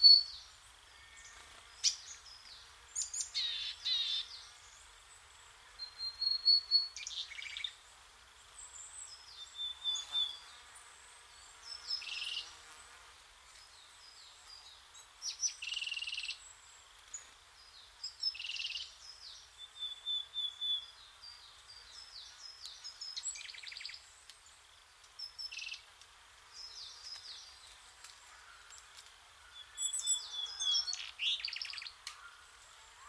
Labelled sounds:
Willow Tit (Poecile montanus)
- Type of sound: song